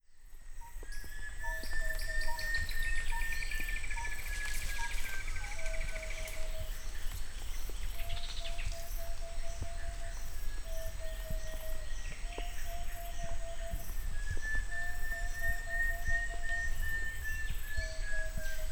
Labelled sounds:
Chocolate-backed Kingfisher (Halcyon badia)
- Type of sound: call
- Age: adult
- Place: Atewa Range Forest Reserve, Eastern Region, Ghana
- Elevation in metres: 340
- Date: 2023-11-19 11:00
- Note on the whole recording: Two birds calling steadily over prolonged period but not seen